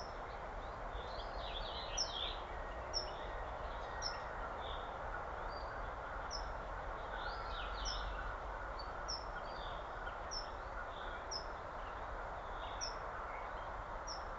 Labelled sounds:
Tree Pipit (Anthus trivialis)